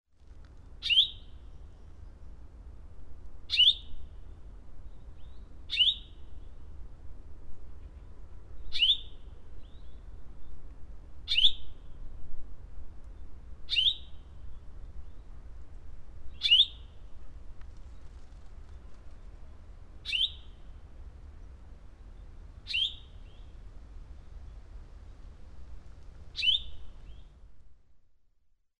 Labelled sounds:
Sombre Greenbul (Andropadus importunus)
- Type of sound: call
- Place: Skeleton Gorge near Kirstenbosch Botanical Garden, Western Cape, South Africa
- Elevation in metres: 220
- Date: 2019-06-20 13:09
- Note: In native-like forest near the edge of the botanical garden. Recorded with iPhone 8